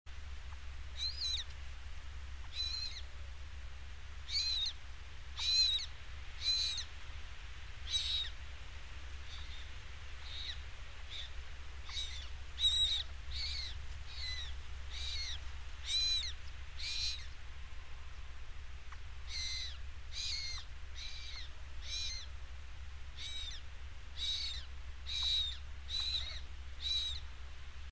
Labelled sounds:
Montagu's Harrier (Circus pygargus)
- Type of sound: call
- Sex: female, male
- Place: Sierra Norte de Sevilla (near Gerena), Sevilla, Andalucía, Spain
- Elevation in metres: 60
- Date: 2017-04-06